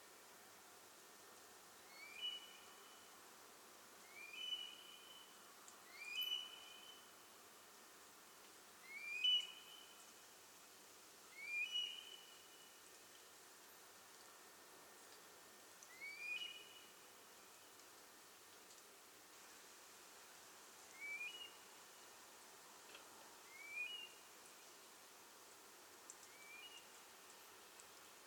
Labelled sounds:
Eurasian Stone-curlew (Burhinus oedicnemus)
- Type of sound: nocturnal flight call
- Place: Coulaines, Sarthe, Pays de la Loire, France
- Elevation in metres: 50
- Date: 2020-04-19 00:00